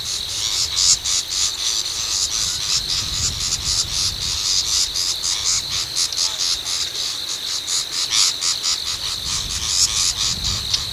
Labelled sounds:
Brown Shrike (Lanius cristatus)
- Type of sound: call
- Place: Happy Island, Hebei, China
- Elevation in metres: 2
- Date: 2010-09-26